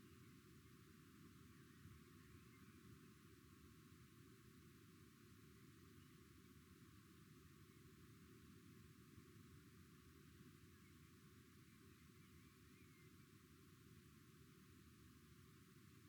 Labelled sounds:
Common Blackbird (Turdus merula)
- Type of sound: dawn song